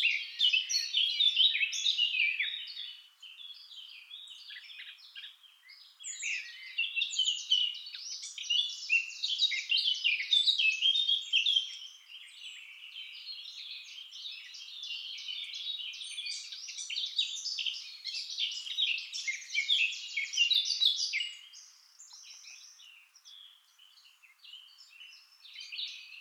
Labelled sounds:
Eurasian Blackcap (Sylvia atricapilla)
- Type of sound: song